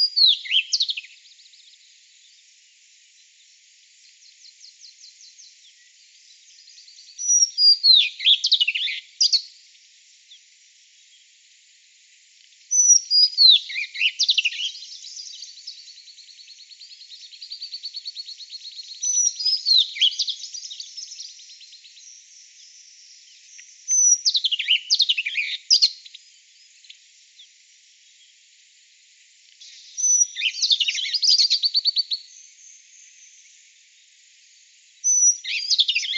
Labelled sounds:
Madagascar Magpie-Robin (Copsychus albospecularis)
- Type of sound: song